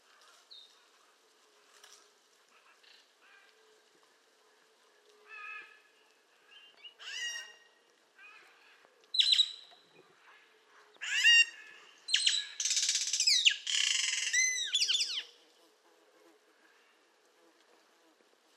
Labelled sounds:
Mexican Cacique (Cassiculus melanicterus)